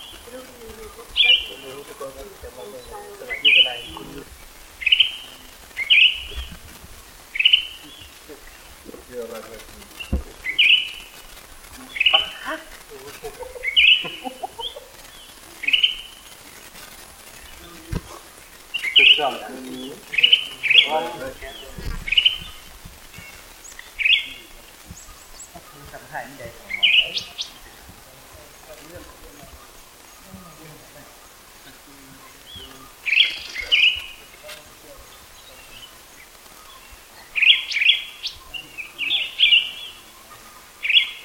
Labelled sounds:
Blue-winged Leafbird (Chloropsis moluccensis)
- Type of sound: call